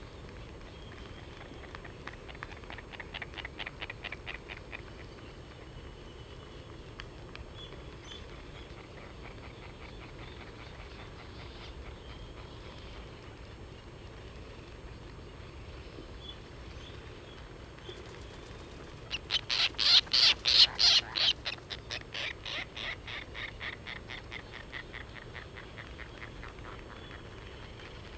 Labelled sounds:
White Tern (Gygis alba)
- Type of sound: call